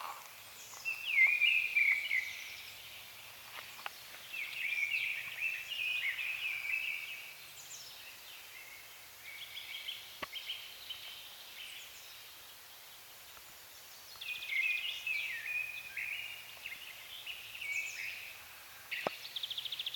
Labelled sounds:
Mistle Thrush (Turdus viscivorus)
- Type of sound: song
- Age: adult
- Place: Corrobert, Marne, Grand Est, France
- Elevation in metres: 200
- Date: 2021-03-12 08:00